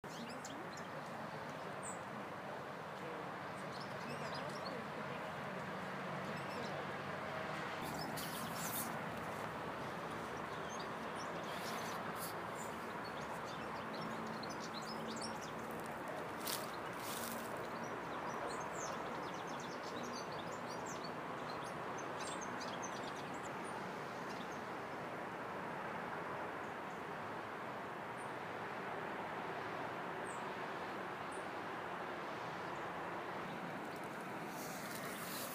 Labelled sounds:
European Goldfinch (Carduelis carduelis)
- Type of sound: song
- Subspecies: carduelis
- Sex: male
- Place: Fiume Entella, Lavagna (GE), Italy
- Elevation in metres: 10
- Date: 2016-12-17 10:30
- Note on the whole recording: Singing from a tree next to the river